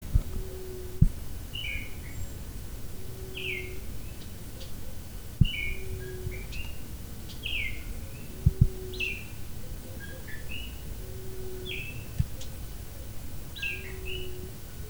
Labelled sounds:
Ruddy Quail-Dove (Geotrygon montana)
- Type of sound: song
- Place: Bosque Estatal Maricao, Puerto Rico
- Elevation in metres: 800
- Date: 2012-03-30 18:00